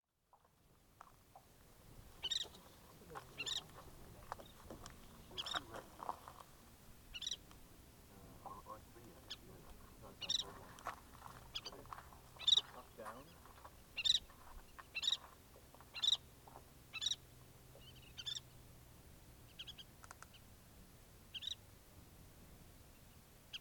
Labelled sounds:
Collared Pratincole (Glareola pratincola)
- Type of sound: alarm call, flight call
- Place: Ajban Farm, United Arab Emirates
- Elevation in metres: 40
- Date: 2022-05-29 18:00